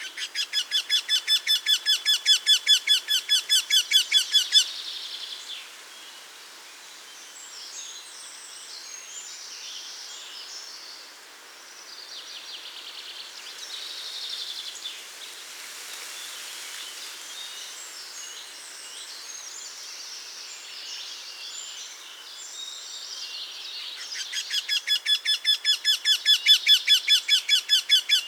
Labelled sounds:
Eurasian Wryneck (Jynx torquilla)
- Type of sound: song